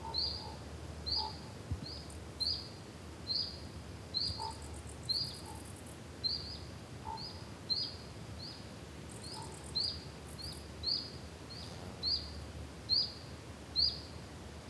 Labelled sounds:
Common Chiffchaff (Phylloscopus collybita)